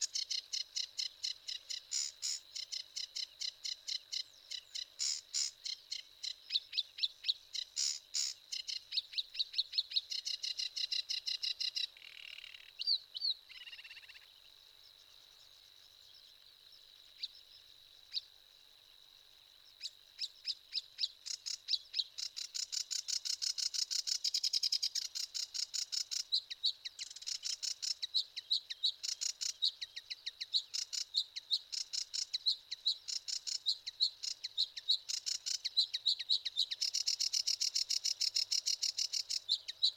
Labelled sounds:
Sedge Warbler (Acrocephalus schoenobaenus)
- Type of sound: song